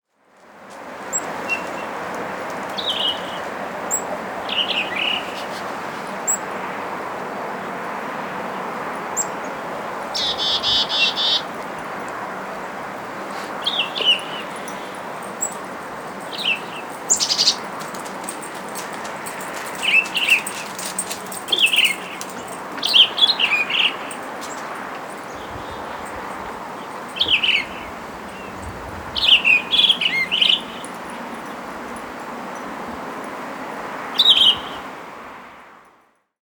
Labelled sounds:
Black-capped Chickadee (Poecile atricapillus)
- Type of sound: song
- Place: Lyons, Boulder County, Colorado, United States
- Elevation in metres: 1700
- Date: 2022-10-01 17:27